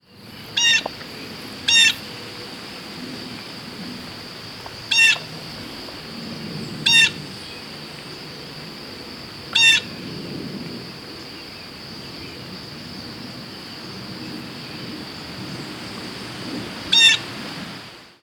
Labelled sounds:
Blue Jay (Cyanocitta cristata)
- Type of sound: call
- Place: Grey Cloud Dunes SNA, Washington, Minnesota, United States
- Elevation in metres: 220
- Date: 2011-06-18 06:10